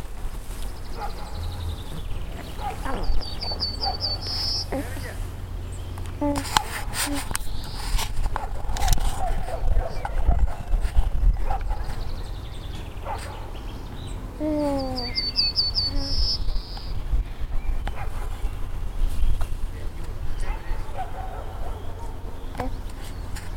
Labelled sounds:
Yellowhammer (Emberiza citrinella)
- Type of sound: song